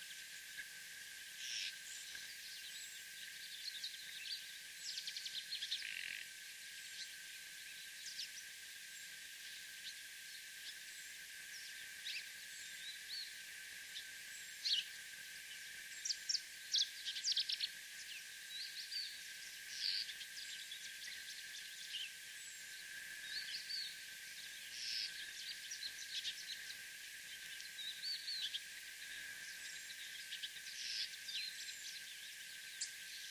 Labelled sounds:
Common Nightingale (Luscinia megarhynchos)
- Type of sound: call
- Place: corredor del guadaíra, sevilla, andalucía, Spain
- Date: 2015-09-20
- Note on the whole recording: Migrante reponiendo fuerzas. El río Guadaira no es demasiado grande pero sin embargo es un importante corredor migratorio para los paseriformes migratorios. La vegetación que lo rodea es principalemtente de tarays, y más allá hay algunos eriales y cultivos de anuales, además de algunos restos de bosque de ribera